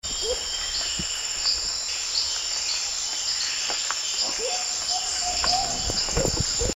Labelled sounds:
Lesson's Motmot (Momotus lessonii)
- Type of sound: call
- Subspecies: lessonii
- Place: Costa Rica Las Esquinas Rainforest Lodge, Puntarenas, Costa Rica
- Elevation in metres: 100
- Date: 2012-07-04